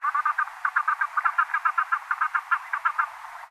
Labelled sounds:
Andean Goose (Chloephaga melanoptera)
- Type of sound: ID certainty 100%. (Archiv. tape 539 side A track 21 seq. A)